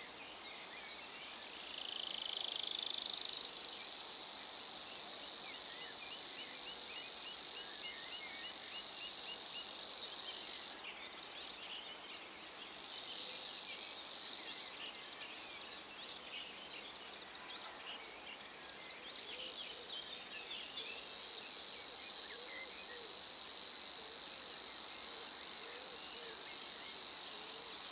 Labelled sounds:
Savi's Warbler (Locustella luscinioides)